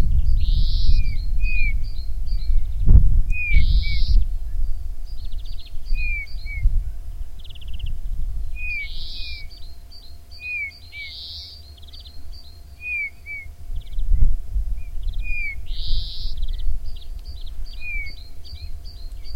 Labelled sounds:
Eurasian Bullfinch (Pyrrhula pyrrhula)
- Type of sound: call